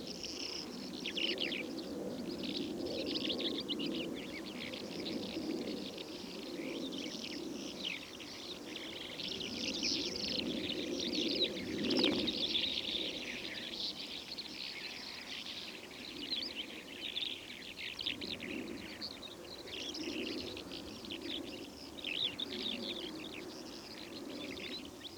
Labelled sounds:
Calandra Lark (Melanocorypha calandra)